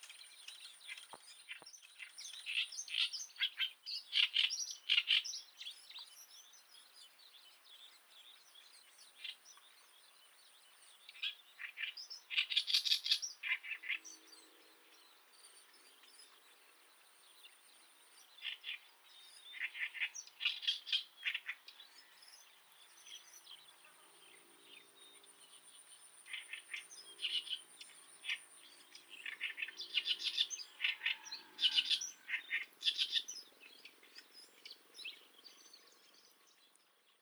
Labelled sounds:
Oriental Reed Warbler (Acrocephalus orientalis)
- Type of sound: song